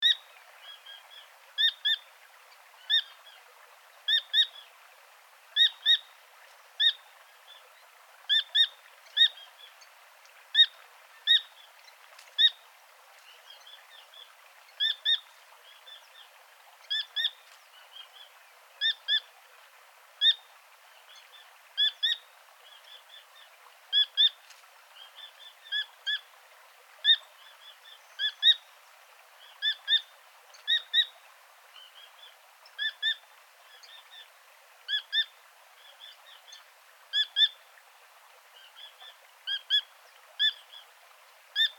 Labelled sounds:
Mouse-colored Tapaculo (Scytalopus speluncae)
- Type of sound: call
- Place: Parna Caparaó, Alto Caparaó, Minas Gerais, Brazil
- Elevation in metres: 1860
- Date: 2013-08-01 17:00
- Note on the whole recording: Two individuals vocalizing under the Macieira accomodation bridge. Only one was visualized